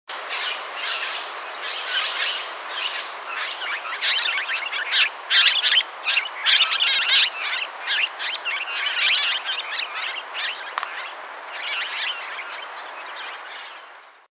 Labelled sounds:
Bald Parrot (Pyrilia aurantiocephala)
- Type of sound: flight call
- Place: Pousada Thaimaçu. Rio São Benedito, Brazil
- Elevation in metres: 180
- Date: 2003-04-08 16:54
- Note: secondary campina scrub - fly over by about 10 birds